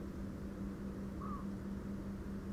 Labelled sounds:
Eurasian Bittern (Botaurus stellaris)
- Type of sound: nocturnal flight call
- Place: Saint-Junien, Haute-Vienne, Nouvelle-Aquitaine, France
- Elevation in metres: 220
- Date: 2021-10-11 23:02